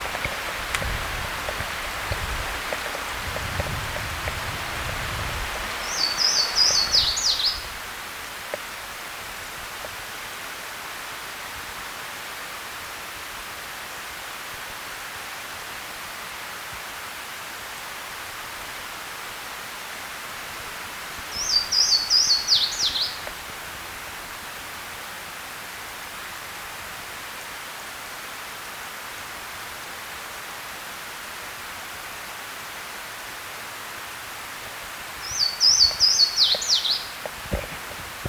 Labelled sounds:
Louisiana Waterthrush (Parkesia motacilla)
- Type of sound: song
- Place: New Jersey Audubon's Scherman Hoffman Wildlife Sanctuary (near Bernardsville), Somerset County, New Jersey, United States
- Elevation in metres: 130
- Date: 2020-05-01 09:00
- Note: Fast moving water, Passaic River